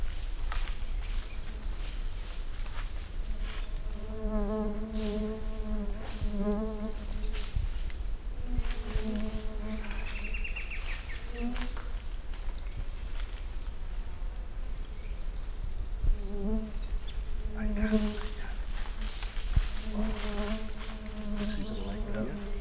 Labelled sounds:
Iquitos Gnatcatcher (Polioptila clementsi)
- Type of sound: song
- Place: Provincia de Maynas, Loreto, Peru
- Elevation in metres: 140
- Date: 2017-07-16 11:30
- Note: Se observó a la especie sin el uso de reclamo en un bosque de varillal alto, en el km 25 de la carretera Iquitos Nauta, Reserva Nacional Allpahuayo Mishana. Se encontraba acompañando a una bandada mixta de dosel mas o menos 25 m de altura. Se observó un par de individuos buscando alimento en el dosel junto a las otras especies de la bandada